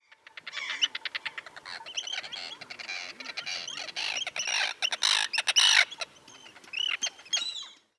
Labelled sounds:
Arctic Tern (Sterna paradisaea)
- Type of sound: alarm call, call, flight call
- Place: Holm, Øksnes, Nordland, Norway
- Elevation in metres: 0
- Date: 2021-06-12 19:45